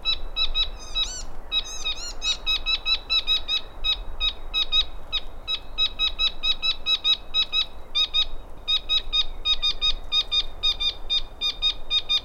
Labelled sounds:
Yunnan Nuthatch (Sitta yunnanensis)
- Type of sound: call